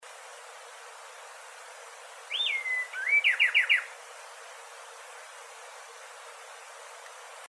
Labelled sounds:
Coraya Wren (Pheugopedius coraya)
- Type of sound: song
- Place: Finca El Danubio, Morelia (Caquetá), Colombia
- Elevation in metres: 400
- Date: 2020-10-17 09:30